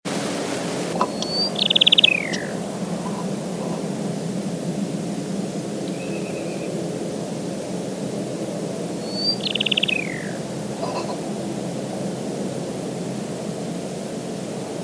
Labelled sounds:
African Rock Pipit (Anthus crenatus)
- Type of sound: song
- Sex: male
- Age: adult
- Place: Andriesfontein, Hanover, Northern Cape, South Africa
- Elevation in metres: 1400
- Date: 2013-03-13 06:00